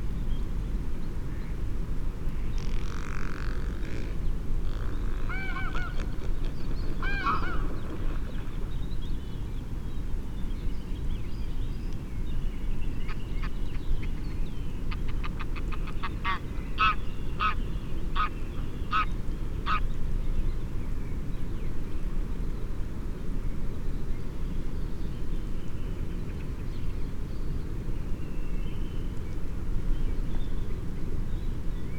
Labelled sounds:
Greylag Goose (Anser anser)
- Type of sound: call